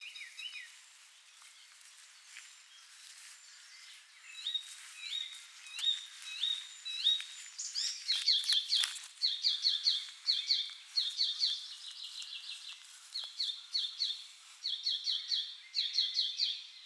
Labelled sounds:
Icterine Warbler (Hippolais icterina)
- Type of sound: song
- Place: Rödhällen, Karlholmsviken, Tierp Municipality, Uppsala län, Sweden
- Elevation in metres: 0
- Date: 2022-06-21 10:00